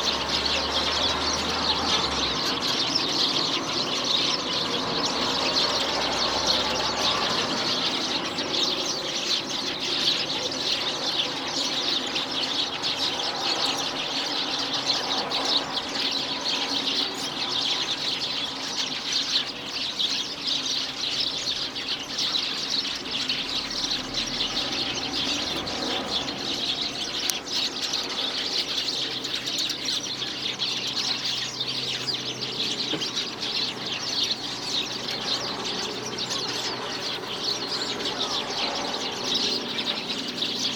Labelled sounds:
Eurasian Tree Sparrow (Passer montanus)